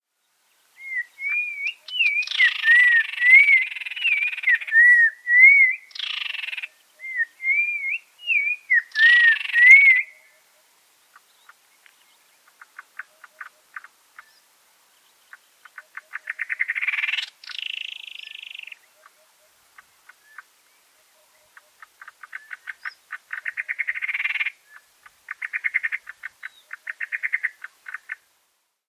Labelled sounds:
Black-crowned Tchagra (Tchagra senegalus)
- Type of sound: duet, song
- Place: Near Martindale, Eastern Cape, South Africa
- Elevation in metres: 240
- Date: 2021-08-21 08:26
- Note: Pair calling from fairly open roadside scrub